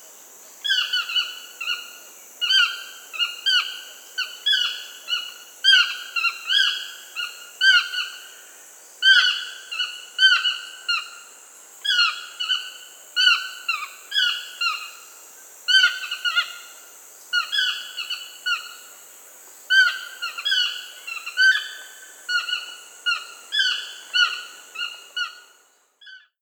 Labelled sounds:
Yellow-throated Toucan (Ramphastos ambiguus)
- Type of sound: song